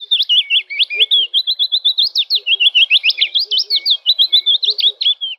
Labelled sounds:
Willow Warbler (Phylloscopus trochilus)
- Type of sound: song, cattle
- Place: City of Matlosana (near Klerksdorp), Southern DC, North West, South Africa
- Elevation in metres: 1400
- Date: 2022-02-26 05:30